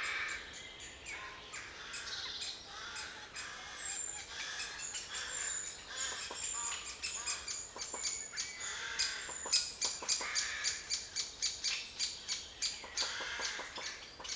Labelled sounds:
Great Spotted Woodpecker (Dendrocopos major)